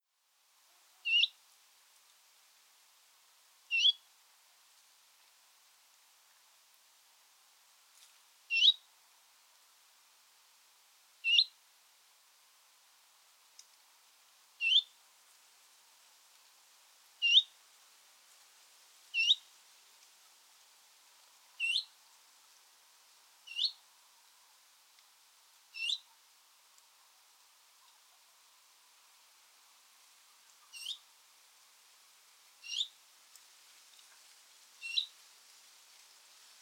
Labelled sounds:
Willow Warbler (Phylloscopus trochilus)
- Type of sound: call
- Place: Vadsø, Finnmark, Norway
- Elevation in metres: 30
- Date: 2019-08-22 19:30